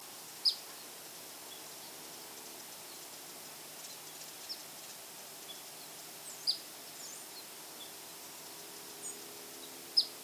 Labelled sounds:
Black Phoebe (Sayornis nigricans)
- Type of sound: call
- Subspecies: semiater
- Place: Havasu NWR, Mohave County, Arizona, United States
- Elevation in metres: 140
- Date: 2012-10-06